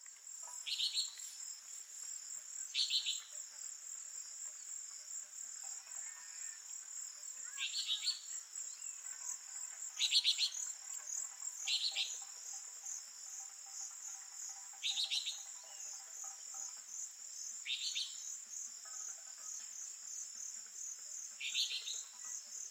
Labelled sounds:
Yellow-billed Shrike (Corvinella corvina)
- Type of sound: call
- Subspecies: corvina
- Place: Campement Kangaba, Koulikoro, Mali
- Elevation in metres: 400
- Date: 2016-01-09 18:00
- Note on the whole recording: Single bird calling, at dusk